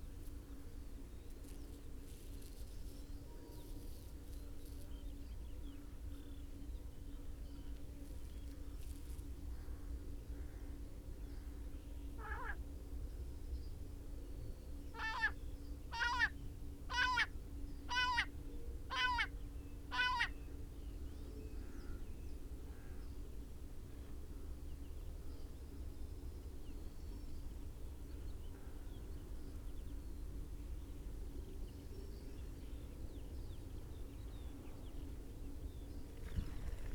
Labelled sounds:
Common Quail (Coturnix coturnix)
- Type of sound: call
- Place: Ryedale District (near Helperthorpe), North Yorkshire, England, United Kingdom
- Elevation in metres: 90
- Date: 2017-07-06 07:19
- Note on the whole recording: Quail call ... not filtered ... parabolic ... background noise ... the calls made before the 'wet my lips' song/ territorial call ..?